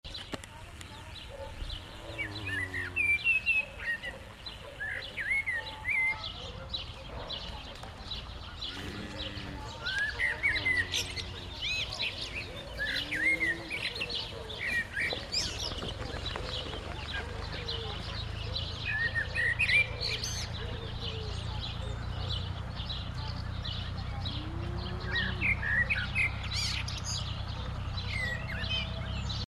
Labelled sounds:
Common Blackbird (Turdus merula)
- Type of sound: song
- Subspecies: merula
- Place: Toky, Pidvolochys'kyi district, Ternopil's'ka oblast, Ukraine
- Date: 2014-06-01